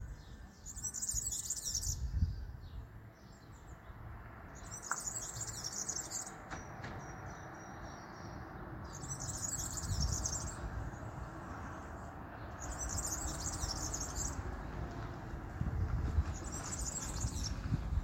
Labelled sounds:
European Serin (Serinus serinus)
- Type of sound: song
- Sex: male
- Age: adult
- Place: San Giovanni in Fiore, Province of Cosenza, Calabria, Italy
- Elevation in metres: 1000
- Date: 2021-03-21 14:30